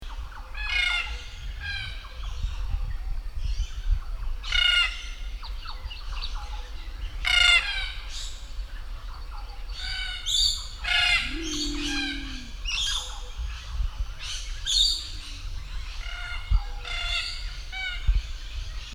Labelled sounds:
Red-tailed Black Cockatoo (Calyptorhynchus banksii)
- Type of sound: flight call
- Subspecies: banksii
- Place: Lakefield National Park, QLD, Australia
- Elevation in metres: 30